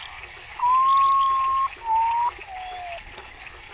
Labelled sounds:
Common Potoo (Nyctibius griseus)
- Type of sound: song
- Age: adult
- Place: Poções, State of Bahia, Brazil
- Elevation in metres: 850
- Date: 2022-12-20 19:15